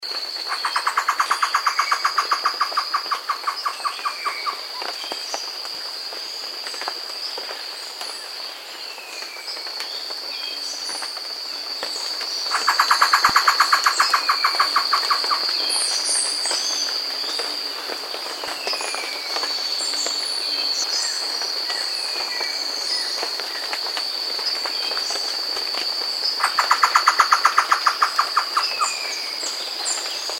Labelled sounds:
Great Antshrike (Taraba major)
- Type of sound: call
- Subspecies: transandeanus
- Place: Buenaventura Reserve, El Oro, Ecuador
- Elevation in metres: 900
- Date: 2002-01-02 08:00